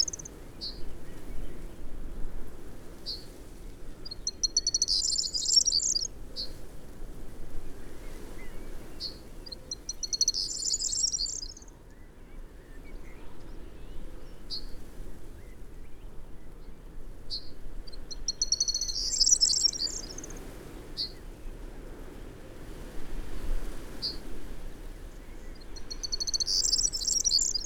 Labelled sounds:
Corn Bunting (Emberiza calandra)
- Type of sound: song